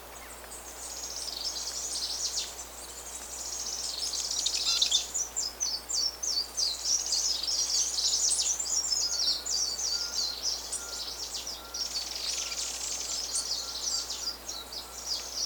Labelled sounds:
Citrine Warbler (Myiothlypis luteoviridis)
- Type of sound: song
- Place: Finca el Vergel, Vereda Toche, limite entre Cajamarca y Salento entre Quindio y Tolima, Colombia
- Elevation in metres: 3600
- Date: 2008-05-04 06:10
- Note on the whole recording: Ref OHM025A 1637. Grupo no observado en borde de bosque. 50% confiabilidad. 20m del Mic. Vocalización Natural. Camino hacia la Primavera. Grabaciones realizadas en compañía de Diego Duque Montoya